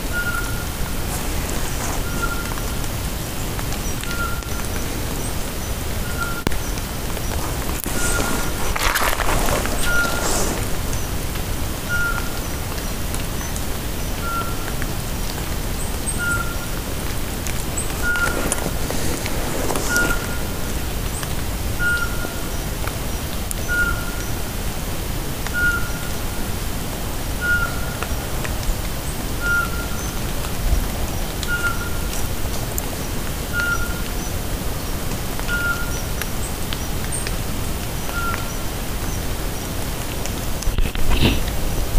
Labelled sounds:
Eurasian Pygmy Owl (Glaucidium passerinum)
- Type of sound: song